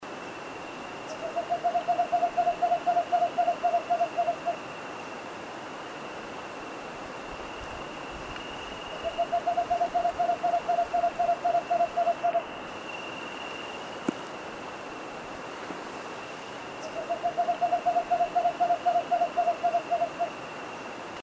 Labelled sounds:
White-throated Screech Owl (Megascops albogularis)
- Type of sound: song
- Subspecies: albogularis
- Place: Camino a las Torres - La Ruidosa, Colombia
- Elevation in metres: 2200
- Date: 2021-01-18 19:30